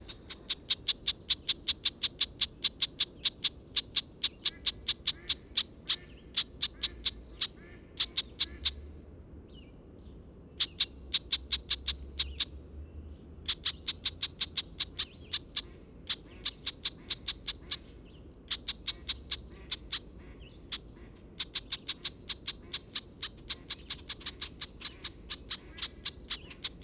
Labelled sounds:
Red-winged Blackbird (Agelaius phoeniceus)
- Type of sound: alarm call
- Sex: female, male
- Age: adult
- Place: Parc La Fontaine, Montréal, Québec, Canada
- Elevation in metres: 50
- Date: 2023-06-23 06:30
- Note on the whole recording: Primarily this is a male bird calling in alarm at my presence. A female bird also appeared and made some sounds too that can be audible in the background faintly in the second half roughly. Presumably there was a nest right there as both birds stayed right there and seemed stressed by me. I took this short recording then left to avoid bothering them any further. No filters applied, normalized to -3dB